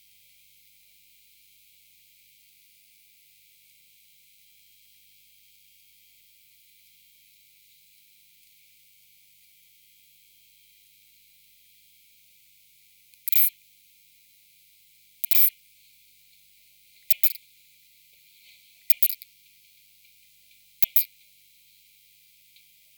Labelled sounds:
Cyprian Plump Bush-cricket (Isophya mavromoustakisi)
- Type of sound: calling song